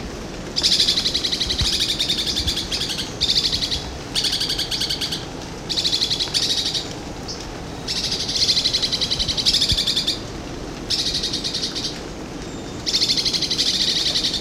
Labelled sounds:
Zeledon's Antbird (Percnostola zeledoni)
- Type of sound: alarm call